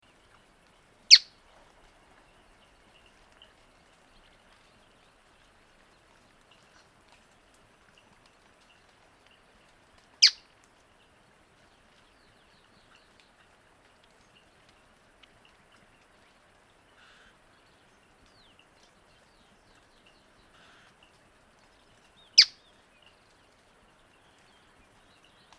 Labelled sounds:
Ash-colored Tapaculo (Myornis senilis)
- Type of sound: call
- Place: Acanama, Loja, Ecuador
- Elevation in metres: 3200
- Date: 2013-02-02 06:30
- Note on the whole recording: natural vocalization; calls from an unseen bird low in a dense patch of roadside bamboo, surrounded by elfin forest